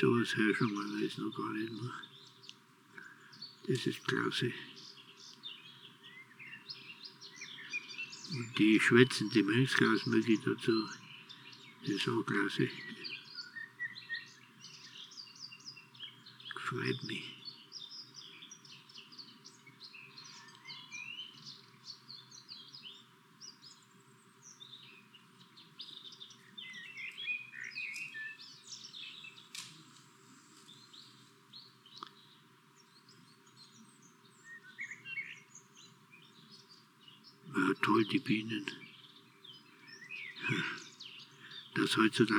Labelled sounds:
Eurasian Blackcap (Sylvia atricapilla)
- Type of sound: song